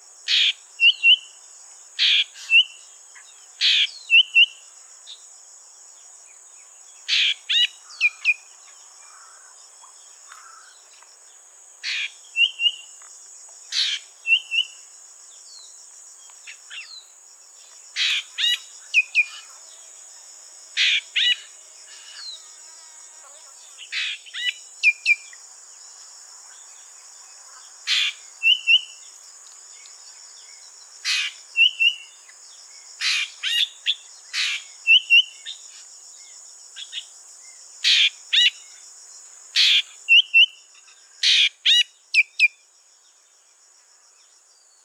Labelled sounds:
Black Drongo (Dicrurus macrocercus)
- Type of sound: song